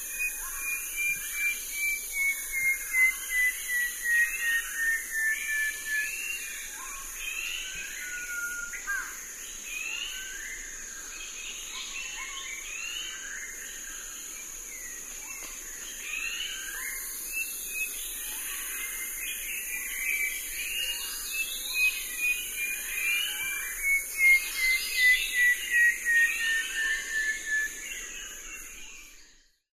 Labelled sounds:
Yellow Longbill (Macrosphenus flavicans)